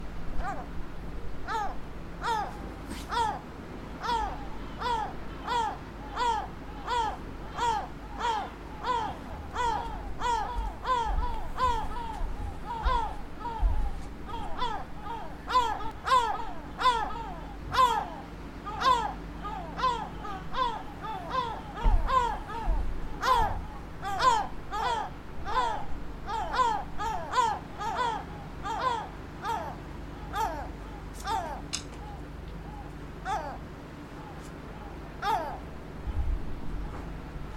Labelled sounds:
Yellow-legged Gull (Larus michahellis)
- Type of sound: call
- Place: Baix Empordà (near Begur), Girona, Catalunya, Spain
- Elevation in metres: 90
- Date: 2020-07-04 15:30